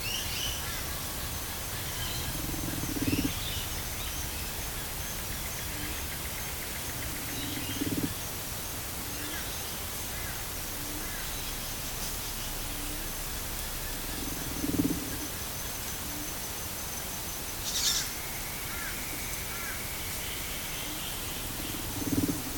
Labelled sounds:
Black-breasted Buttonquail (Turnix melanogaster)
- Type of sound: drumming, low-booming
- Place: Dayboro, Moreton Bay Region, Queensland, Australia
- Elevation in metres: 60
- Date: 2023-04-16 17:00